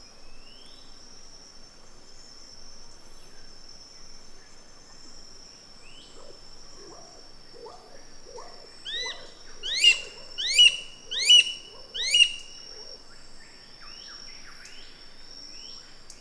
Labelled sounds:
Variable Goshawk (Accipiter hiogaster)
- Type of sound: call